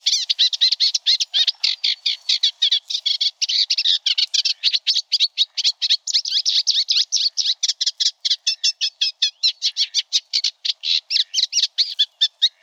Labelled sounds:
Eurasian Reed Warbler (Acrocephalus scirpaceus)
- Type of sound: song
- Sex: male
- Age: adult
- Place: Tchořovice, Strakonice, Jihočeský kraj, Czech Republic
- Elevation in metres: 460
- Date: 2021-05-08 11:00